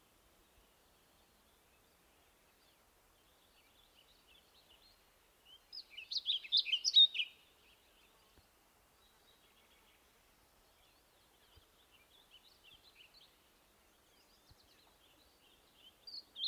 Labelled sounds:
Warbling Vireo (Vireo gilvus)
- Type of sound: song